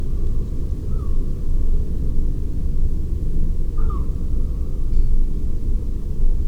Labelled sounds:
Eurasian Bittern (Botaurus stellaris)
- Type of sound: nocturnal flight call
- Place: Neu Wulmstorf (Harburg, Niedersachsen), Germany
- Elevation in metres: 10
- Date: 2020-04-05 03:19